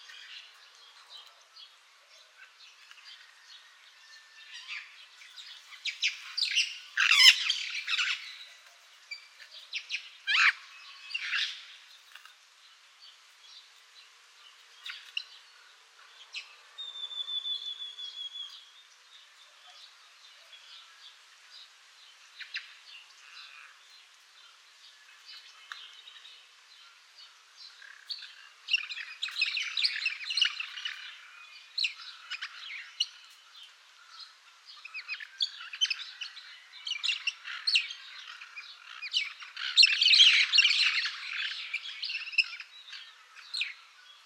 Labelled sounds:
White-fronted Amazon (Amazona albifrons)
- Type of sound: call